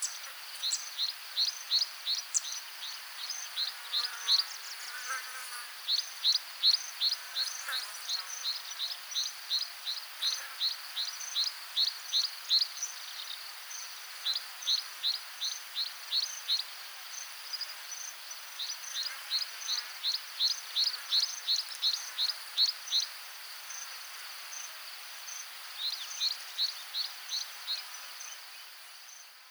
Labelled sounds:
Tawny-flanked Prinia (Prinia subflava)
- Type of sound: song